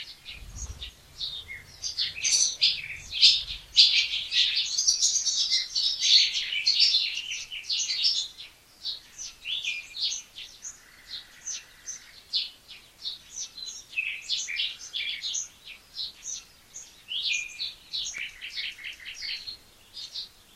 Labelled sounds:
Barn Swallow (Hirundo rustica)